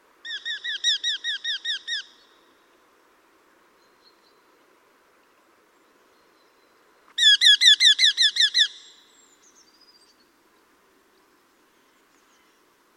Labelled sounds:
Eurasian Hobby (Falco subbuteo)
- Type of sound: allarmcall